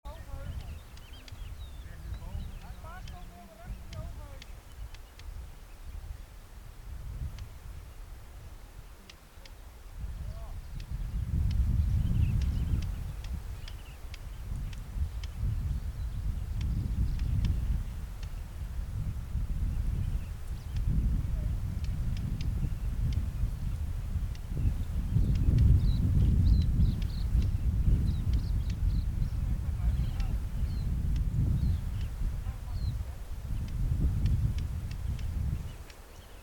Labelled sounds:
Sykes's Warbler (Iduna rama)
- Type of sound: call
- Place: Kyzylkol Lake, Kazakhstan
- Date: 2009-05-04 10:00